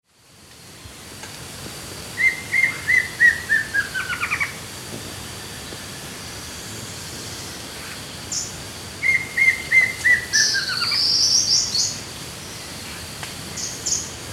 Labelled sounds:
Plain Antvireo (Dysithamnus mentalis)
- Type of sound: song
- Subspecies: napensis
- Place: Morona-Santiago: w-slope Cord. de Cutucú, Ecuador
- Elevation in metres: 1500
- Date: 2002-08-23 07:45